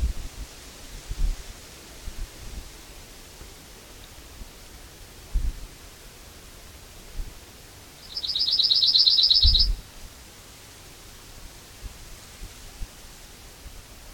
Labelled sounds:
Cirl Bunting (Emberiza cirlus)
- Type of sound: song